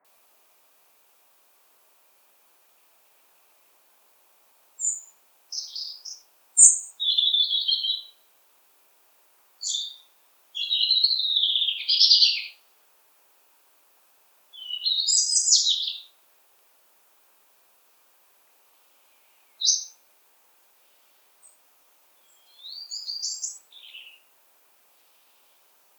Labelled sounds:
European Robin (Erithacus rubecula)
- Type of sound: song
- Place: Arnhem, Arnhem, Gelderland, Netherlands
- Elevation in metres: 10
- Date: 2019-12-01 07:43